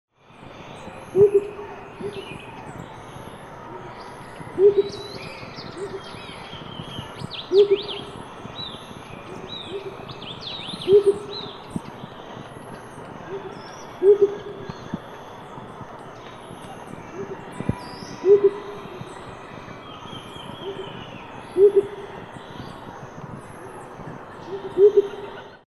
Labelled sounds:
Amazonian Motmot (Momotus momota)
- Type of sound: song
- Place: Lower Rio Caura area, Bolivar, Venezuela
- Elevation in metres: 50
- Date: 1997-03-24 07:30
- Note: ID certainty 100%. (Archiv. tape 56 side B track 30 seq. B)